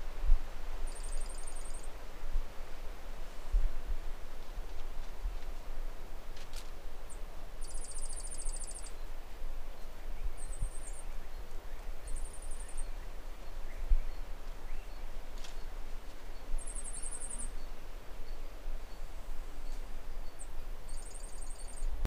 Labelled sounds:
Yellow-faced Grassquit (Tiaris olivaceus)
- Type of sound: song